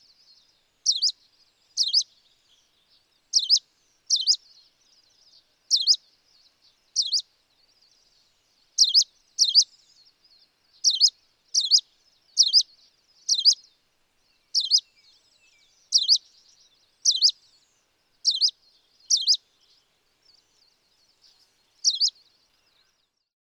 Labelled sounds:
Hume's Leaf Warbler (Phylloscopus humei)
- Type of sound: call